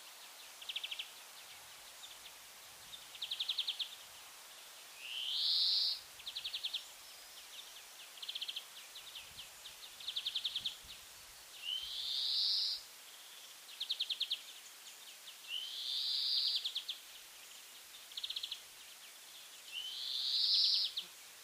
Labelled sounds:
European Greenfinch (Chloris chloris)
- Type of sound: song